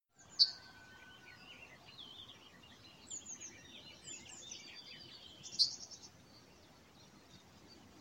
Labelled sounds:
Yellowhammer (Emberiza citrinella)
- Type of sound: alarm call
- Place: Ludwigsburg (near Schwieberdingen), Stuttgart, Baden-Württemberg, Germany
- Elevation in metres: 260
- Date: 2021-07-10 06:30